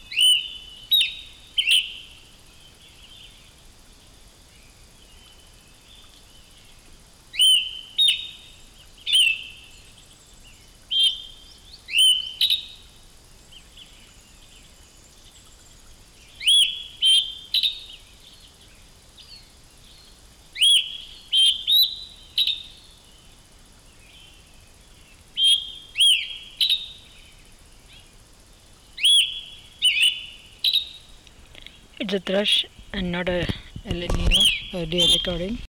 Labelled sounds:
Austral Thrush (Turdus falcklandii)
- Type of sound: song